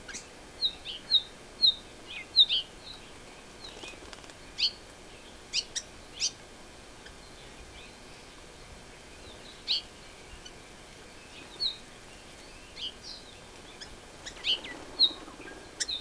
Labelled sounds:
Maui Alauahio (Paroreomyza montana)
- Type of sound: call